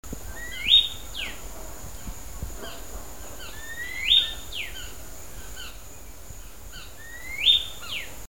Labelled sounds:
Pale-bellied Mourner (Rhytipterna immunda)
- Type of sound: song
- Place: Phedra, Suriname
- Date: 2004-11-18